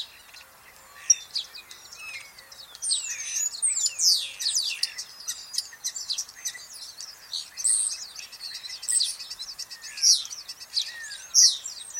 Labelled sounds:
Spotless Starling (Sturnus unicolor)